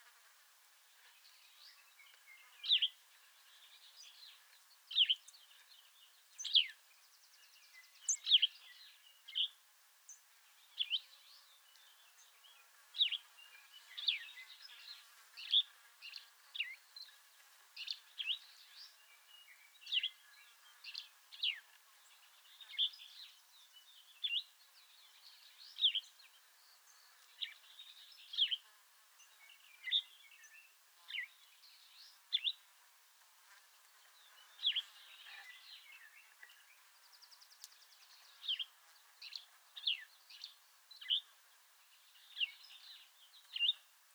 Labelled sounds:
Grey Vireo (Vireo vicinior)
- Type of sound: song